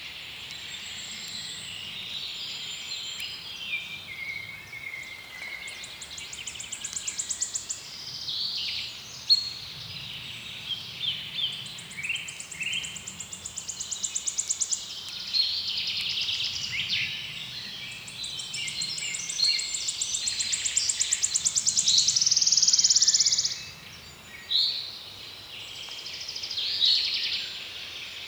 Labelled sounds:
Wood Warbler (Phylloscopus sibilatrix)
- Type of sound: song